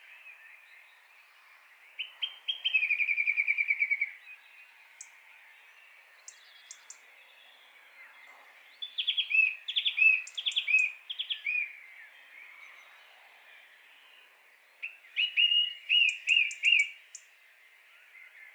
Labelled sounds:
Song Thrush (Turdus philomelos)
- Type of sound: song